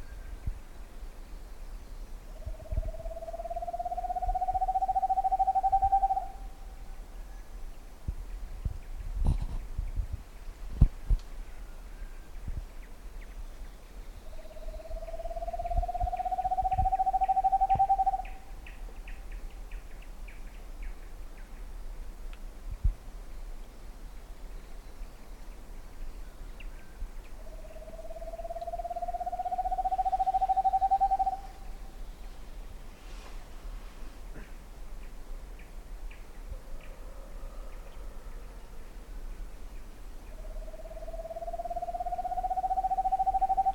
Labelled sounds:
Undulated Antpitta (Grallaria squamigera)